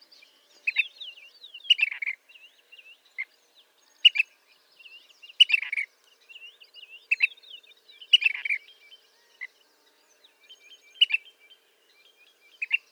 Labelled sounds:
Ash-throated Flycatcher (Myiarchus cinerascens)
- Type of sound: dawn song